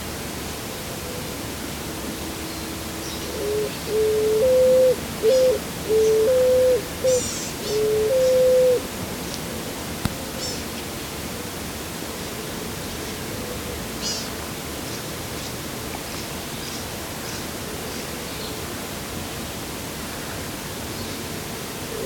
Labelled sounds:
West Peruvian Dove (Zenaida meloda)
- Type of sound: song